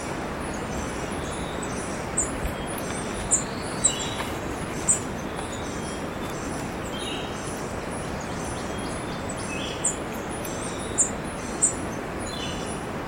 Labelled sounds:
Saffron-crowned Tanager (Tangara xanthocephala)
- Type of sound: call
- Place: La Mucuy, Sierra Nevada NP, Merida, Venezuela
- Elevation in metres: 1700
- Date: 2000-09-12 00:00